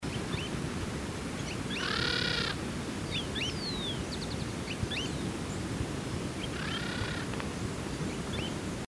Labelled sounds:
Band-tailed Pigeon (Patagioenas fasciata)
- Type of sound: song, nuptial song
- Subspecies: albilinea
- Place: Loja: 2 km E Cariamanga, Ecuador
- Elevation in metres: 2300
- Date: 1991-04-09 6:15